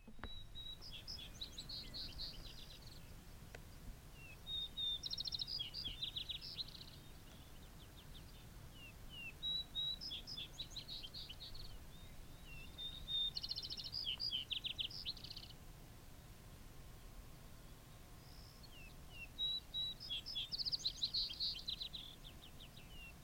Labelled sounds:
Vesper Sparrow (Pooecetes gramineus)
- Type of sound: song
- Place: Kevin Rim, Toole County, Montana, United States
- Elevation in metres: 1200
- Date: 2015-05-09 07:47